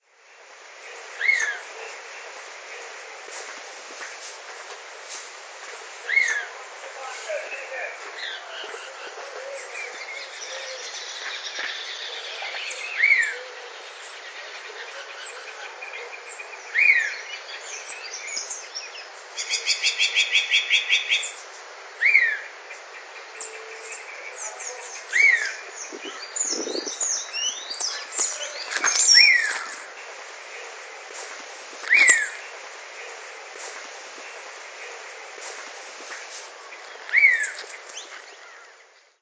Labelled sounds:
Large Elaenia (Elaenia spectabilis)
- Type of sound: call
- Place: Uberlândia, Minas Gerais, Brazil
- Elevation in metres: 850
- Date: 2017-09-15 10:52